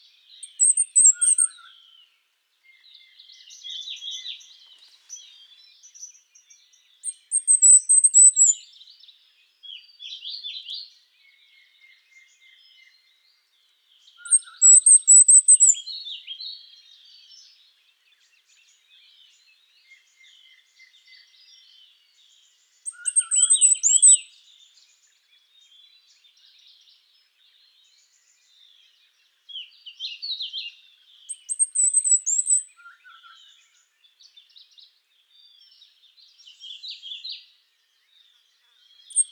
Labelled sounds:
Chestnut-crowned Warbler (Phylloscopus castaniceps)
- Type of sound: song
- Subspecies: sinensis
- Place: Hu Ping Shan NNR, Hunan province, China
- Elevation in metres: 1750
- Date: 2017-05-26 08:00
- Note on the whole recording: Evergreen broadleaf secondary forest. Normalised, 7dB NR, 12dB 2kHz